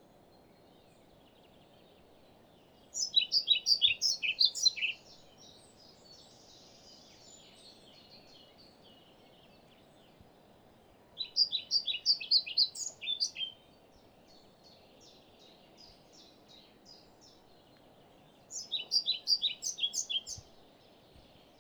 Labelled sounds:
European Pied Flycatcher (Ficedula hypoleuca)
- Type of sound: song